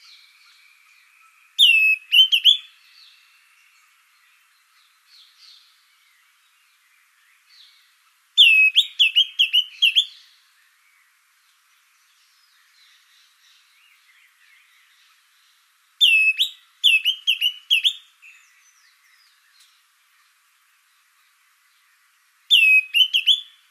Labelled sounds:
Greenish Schiffornis (Schiffornis virescens)
- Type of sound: song
- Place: Reserva Ecológica de Guapi Açu (REGUA), RJ, Brazil
- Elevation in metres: 950
- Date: 2015-10-24 10:00